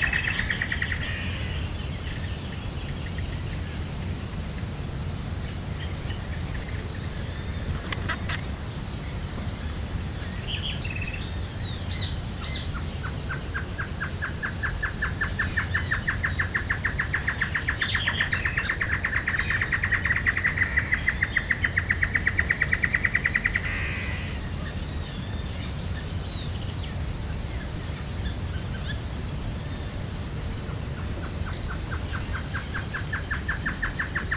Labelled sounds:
Great Antshrike (Taraba major)
- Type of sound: song